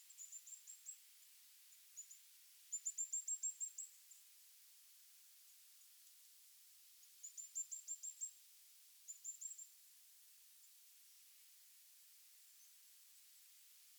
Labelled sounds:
Common Firecrest (Regulus ignicapilla)
- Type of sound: call